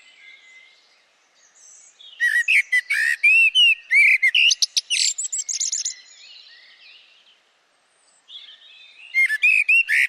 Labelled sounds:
Common Blackbird (Turdus merula)
- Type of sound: song